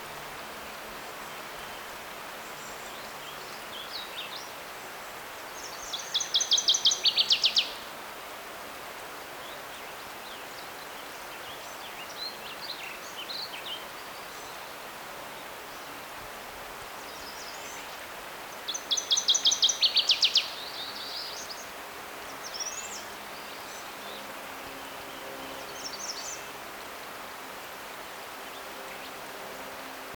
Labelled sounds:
Northern Waterthrush (Parkesia noveboracensis)
- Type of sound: call, song
- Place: Logging Lake Trail, GNP, Flathead County, Montana, United States
- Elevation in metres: 1100
- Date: 2017-06-17 13:48